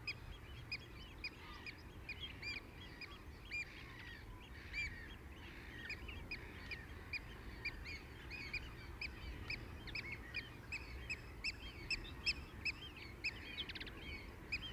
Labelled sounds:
Eurasian Oystercatcher (Haematopus ostralegus)
- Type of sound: call